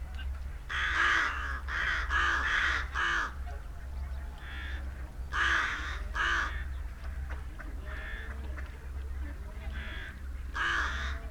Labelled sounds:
Rook (Corvus frugilegus)